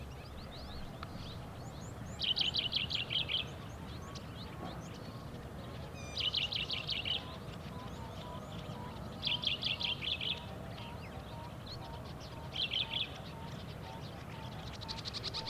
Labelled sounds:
Sahel Bush Sparrow (Gymnoris dentata)
- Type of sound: song
- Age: adult
- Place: University Campus, Maiduguri, Borno, Nigeria
- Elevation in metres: 320
- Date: 2022-02-26 07:30